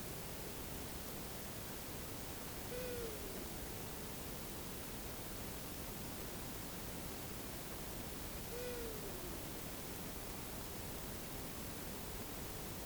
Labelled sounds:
Long-eared Owl (Asio otus)